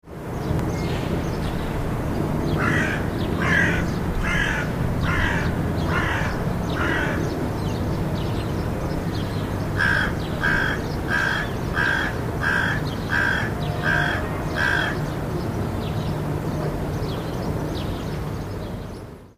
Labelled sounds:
Hooded Crow (Corvus cornix)
- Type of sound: call
- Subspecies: sharpii
- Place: Galata, Istanbul, Turkey
- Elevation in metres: 80